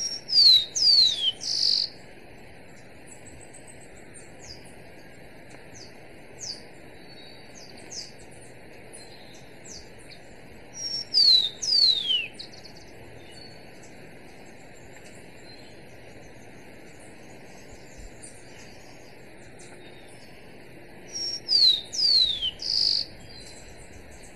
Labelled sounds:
Rufous-collared Sparrow (Zonotrichia capensis)
- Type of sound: song